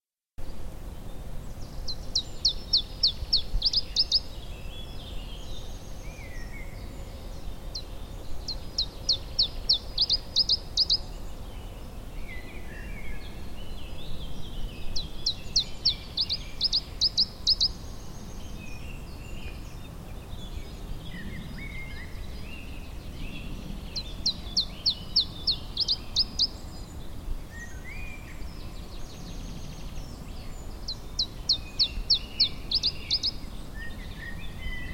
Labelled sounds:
Iberian Chiffchaff (Phylloscopus ibericus)
- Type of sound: song
- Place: Freudenstadt-Kniebis, Lammweg, Baden-Wurttemberg, Germany
- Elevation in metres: 950
- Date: 2013-06-12 08:30